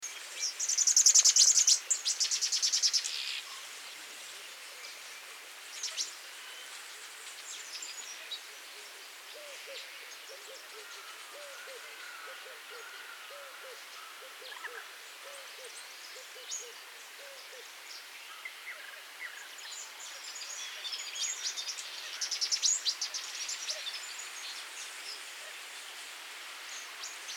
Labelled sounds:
Southern Red Bishop (Euplectes orix)
- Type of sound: song
- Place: Wakkerstroom Marsh, Pixley Ka Seme Local Municipality, Eastvaal District Council, Mpumalanga, South Africa
- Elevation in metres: 1800
- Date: 2019-11-03 06:34